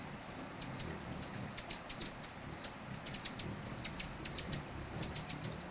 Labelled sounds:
Azure-crowned Hummingbird (Saucerottia cyanocephala)
- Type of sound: call
- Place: Finca El Pilar, San Cristobal El Bajo, Sacatepequez, Guatemala
- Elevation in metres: 1608
- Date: 2010-08-27
- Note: flight call near feeder (probably different individual from XC61453)